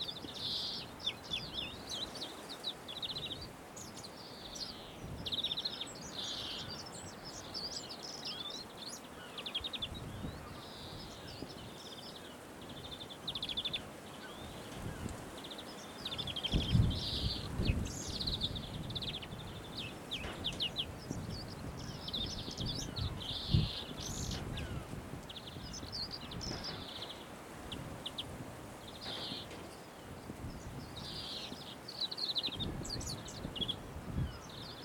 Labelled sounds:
European Greenfinch (Chloris chloris)
- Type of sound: call